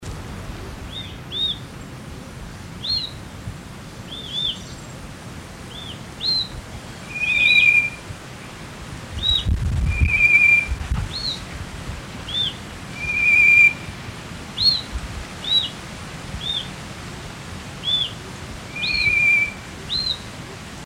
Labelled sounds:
Gizo White-eye (Zosterops luteirostris)
- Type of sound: call
- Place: 2 km N Gizo, Ghizo, Western Province, Solomon Islands
- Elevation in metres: 43
- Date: 2006-12-19 15:00
- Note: Tape ref. A 507-514